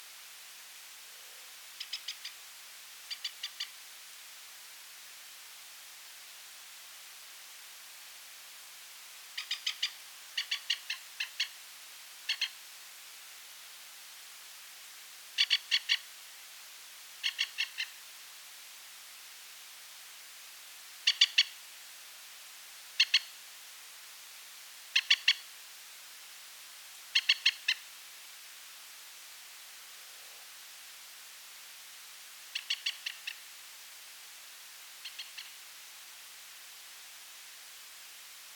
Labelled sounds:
Common Moorhen (Gallinula chloropus)
- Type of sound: nocturnal flight call
- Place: Belton Woods, Grantham, United Kingdom
- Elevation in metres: 130
- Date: 2021-03-22 23:00
- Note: Nocturnal Flight Call